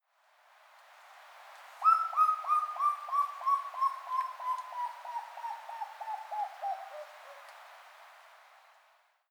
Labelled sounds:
Black-throated Huet-huet (Pteroptochos tarnii)
- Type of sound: song
- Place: Parque Nacional Alerce Andino - Sendero a Lago Sargazo - RDLL, Chile
- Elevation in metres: 420
- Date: 2016-05-29 10:30